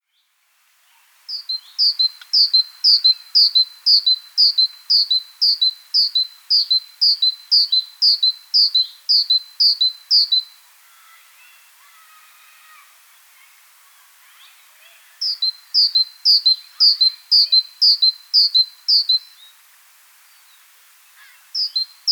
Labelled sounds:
Great Tit (Parus major)
- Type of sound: song
- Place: Levanger, Nord-Trøndelag, Norway
- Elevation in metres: 60
- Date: 2015-04-19 18:00